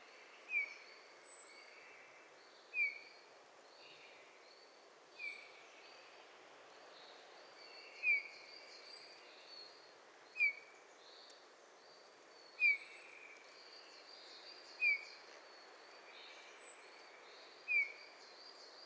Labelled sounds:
Eurasian Bullfinch (Pyrrhula pyrrhula)